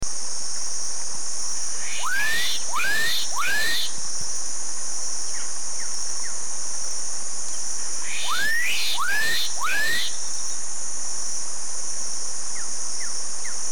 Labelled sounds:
Black-capped Donacobius (Donacobius atricapilla)
- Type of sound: song
- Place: Reserva Ecológica de Guapiaçu, RJ, Brazil
- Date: 2007-03-26 8:47